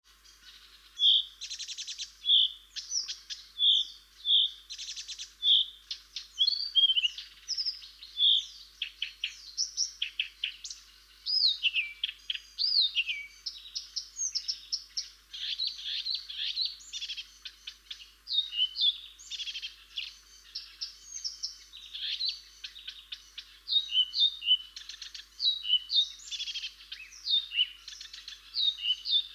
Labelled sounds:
Blyth's Reed Warbler (Acrocephalus dumetorum)
- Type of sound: song
- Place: Hidingstad, Kvissmaren Nrk, Sweden
- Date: 2011-06-24 01:26